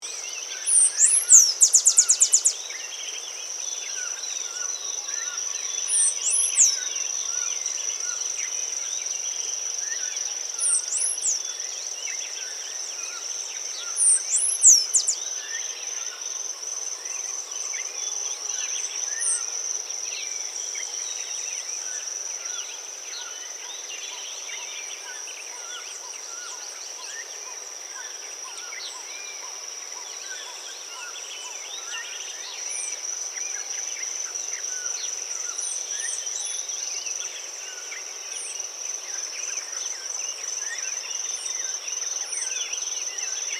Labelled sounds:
Black-capped Sparrow (Arremon abeillei)
- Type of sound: song
- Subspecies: abeillei
- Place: Ayampe, Manabi, Ecuador
- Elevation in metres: 50
- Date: 2008-01-16 07:00